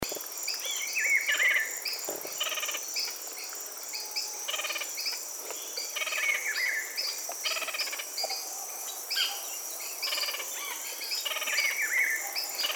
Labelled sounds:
McConnell's Spinetail (Synallaxis macconnelli)
- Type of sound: song
- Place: Palumeu, Suriname
- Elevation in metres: 170
- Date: 2011-03-13 16:25